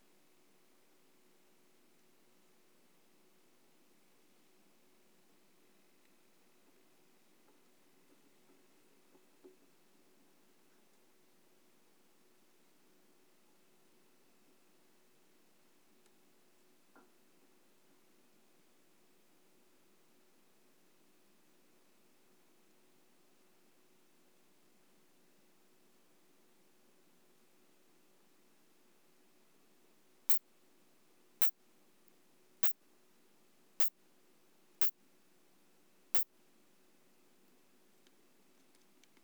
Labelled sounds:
Large Speckled Bush-cricket (Isophya pyrenaea)
- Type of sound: calling song